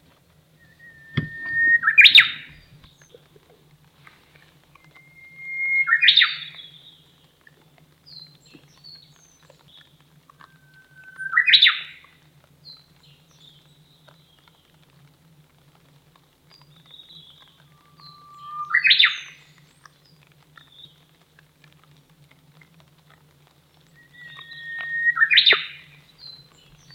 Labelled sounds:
Japanese Bush Warbler (Horornis diphone)
- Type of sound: song